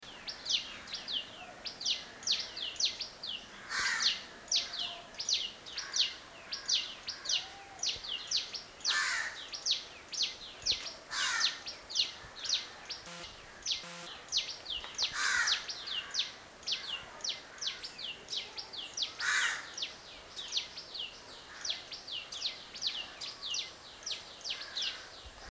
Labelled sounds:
Common Tailorbird (Orthotomus sutorius)
- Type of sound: call
- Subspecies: guzuratus
- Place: Baga, Goa, India
- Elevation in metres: 3
- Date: 2010-01-06